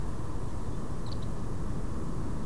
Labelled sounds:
Lapland Longspur (Calcarius lapponicus)
- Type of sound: flight call, nocturnal flight call
- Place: Great Britain (near Hunmanby), North Yorkshire, England, United Kingdom
- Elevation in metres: 60
- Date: 2020-11-06 05:30